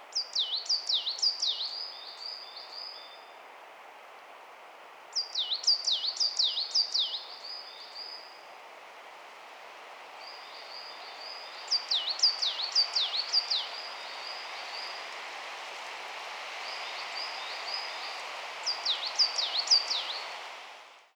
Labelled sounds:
Coal Tit (Periparus ater)
- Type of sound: song